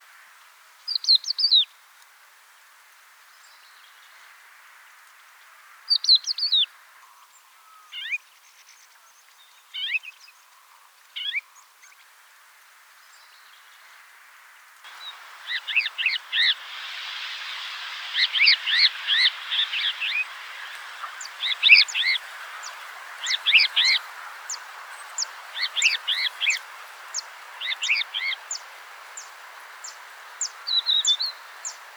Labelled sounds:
Crested Lark (Galerida cristata)
- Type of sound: various flight calls
- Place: Diaccia Botrona marsh, Castiglione della Pescaia, Italy
- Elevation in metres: 0
- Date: 2010-11-24 14:30